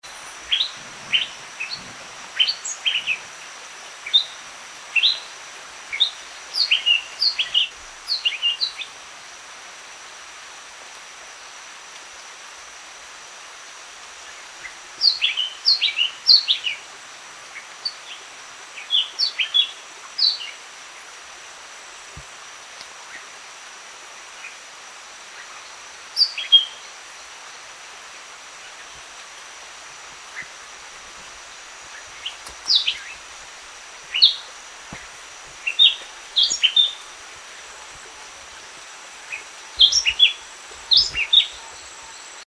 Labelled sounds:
Riverside Wren (Cantorchilus semibadius)
- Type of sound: call
- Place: Las Esquinas Rainforest Lodge, Puntarenas, Costa Rica
- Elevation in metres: 150
- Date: 2012-07-04
- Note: next to a river, who would have thought with a name like that. Was quite overcast so I think the owl was a bit confused